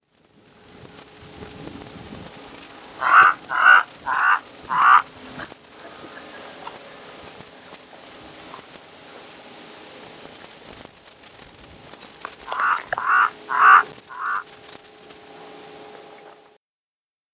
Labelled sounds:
Brown-necked Raven (Corvus ruficollis)
- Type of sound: flight call
- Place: Har Hanegev Hatzfoni, Be'er Sheva, South District, Israel
- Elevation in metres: 300
- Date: 2016-04-17 07:56